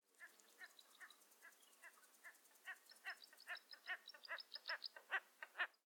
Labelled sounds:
Purple Roller (Coracias naevius)
- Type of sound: flight call
- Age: adult
- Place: Pomfret (near Bray), Bophirima, North West, South Africa
- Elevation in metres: 1100
- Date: 2022-04-12 12:30
- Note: Flying overhead in area of thorn trees